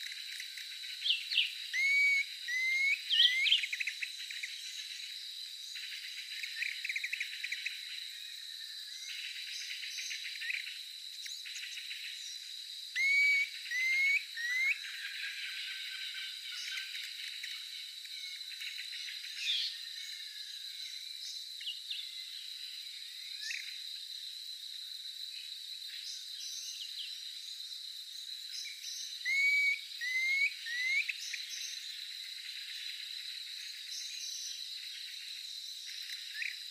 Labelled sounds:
Planalto Tyrannulet (Phyllomyias fasciatus)
- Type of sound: call, song
- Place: Reserva Ecológica de Guapi Açu (REGUA), RJ, Brazil
- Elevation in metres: 30
- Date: 2015-08-22 06:30